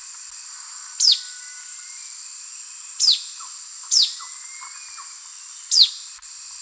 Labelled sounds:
Black-throated Antbird (Myrmophylax atrothorax)
- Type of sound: call
- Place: Cocha Cashu Biological Station, Manu National Park, Peru
- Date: 2001-09-08
- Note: series of calls. Habitat: Evergreen lowland forest, Flood plain forest. Ref: CC6B324